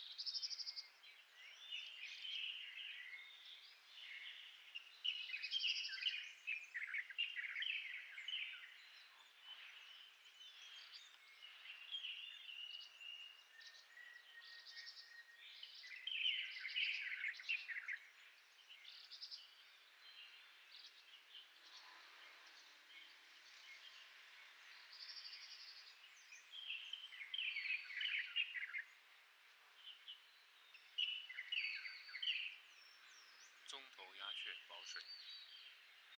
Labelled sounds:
Vinous-throated Parrotbill (Sinosuthora webbiana)
- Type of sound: call